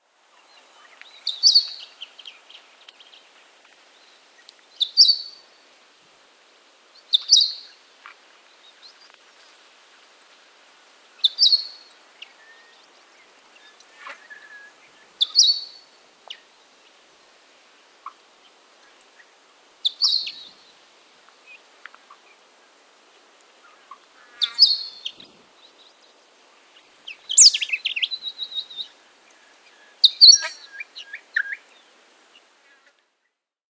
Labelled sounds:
Mistletoebird (Dicaeum hirundinaceum)
- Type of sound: song
- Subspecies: hirundinaceum
- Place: Bowra Station, near Cunnamulla, Queensland, Australia
- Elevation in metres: 200
- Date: 2015-10-15 09:30